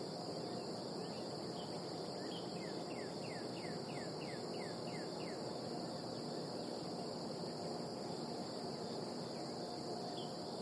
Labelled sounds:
Northern Cardinal (Cardinalis cardinalis)